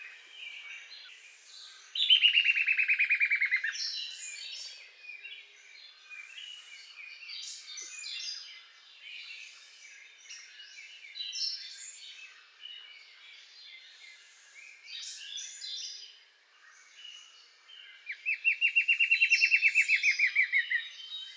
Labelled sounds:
Ivory-billed Woodcreeper (Xiphorhynchus flavigaster)
- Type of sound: song